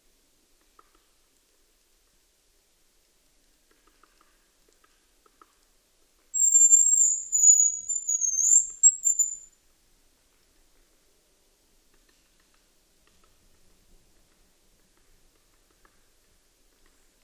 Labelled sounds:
Hazel Grouse (Tetrastes bonasia)
- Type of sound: song